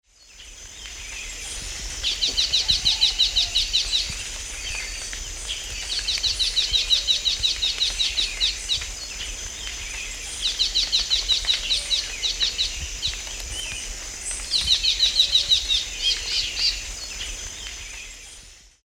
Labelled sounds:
Lesser Greenlet (Pachysylvia decurtata)
- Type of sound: call
- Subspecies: minor
- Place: Esmeraldas: Playa de Oro, village and vicinity, Río Santiago, Ecuador
- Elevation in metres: 60